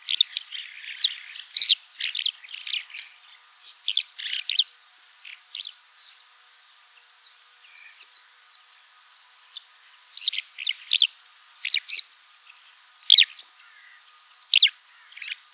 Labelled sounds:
Eurasian Skylark (Alauda arvensis)
- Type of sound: flight call
- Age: adult
- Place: Memming, bei Hofstetten, Landsberg, Upper Bavaria, Bavaria, Germany
- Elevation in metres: 650
- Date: 2022-10-08 09:18
- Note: four migrating Skylarks, rising and overflying